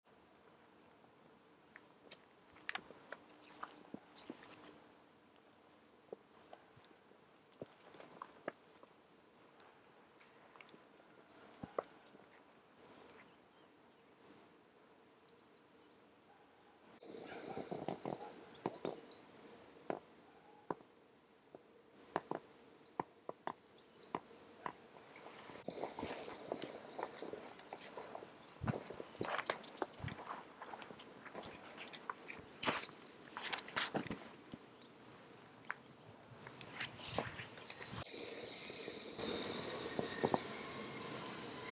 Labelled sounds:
Yellow-browed Warbler (Phylloscopus inornatus)
- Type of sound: call
- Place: Caneças, Odivelas, Lisboa, Portugal
- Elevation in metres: 260
- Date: 2015-11-18 11:30